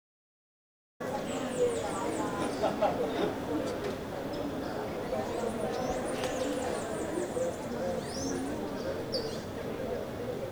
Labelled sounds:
Bananaquit (Coereba flaveola)
- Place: Monumentos Park (near Manizales), Manizales, Caldas, Colombia
- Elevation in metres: 2100
- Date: 2023-10-12 08:00